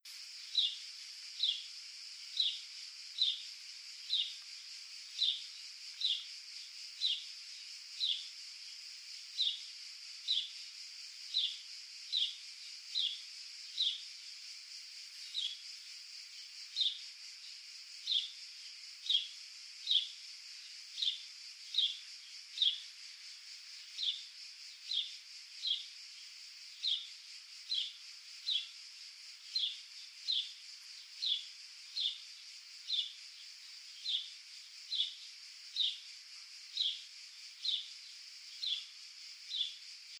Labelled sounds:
House Sparrow (Passer domesticus)
- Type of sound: call
- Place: Anatoliki Attiki (near Agia Kiriaki), Attica, Attica, Greece
- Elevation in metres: 90
- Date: 2017-07-11 01:00